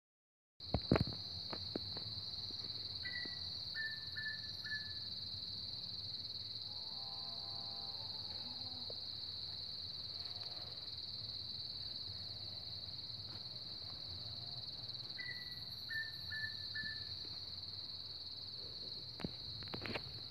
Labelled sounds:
Black-faced Antthrush (Formicarius analis)
- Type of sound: song
- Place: RNA Pauxi Pauxi, San Vicente de Chucurí, Santander, Colombia
- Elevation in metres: 1200
- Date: 2016-09-24 06:30